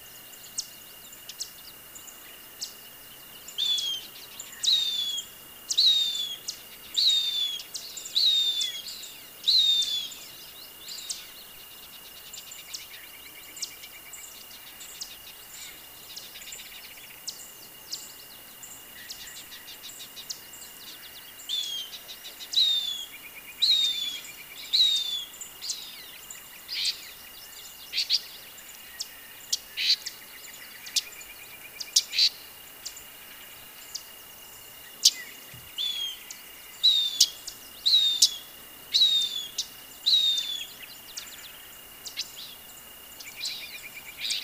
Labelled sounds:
Cooper's Hawk (Accipiter cooperii)
- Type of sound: call